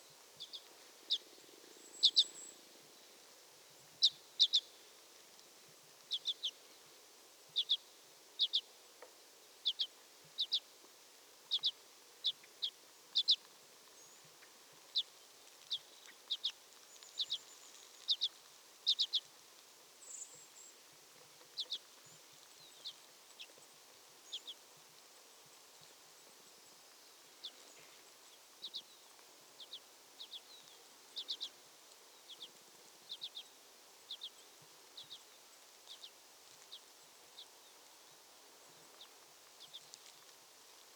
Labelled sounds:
Lesser Redpoll (Acanthis cabaret)
- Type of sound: flight call
- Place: Saint-Léger-en-Yvelines, Yvelines, Île-de-France, France
- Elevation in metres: 130
- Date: 2021-01-10 08:00